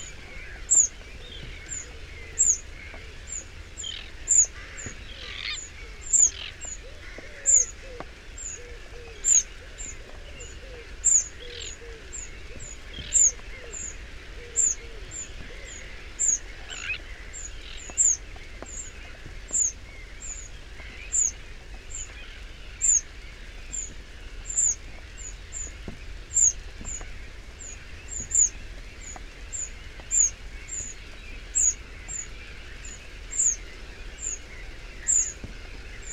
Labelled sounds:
Eurasian Wren (Troglodytes troglodytes)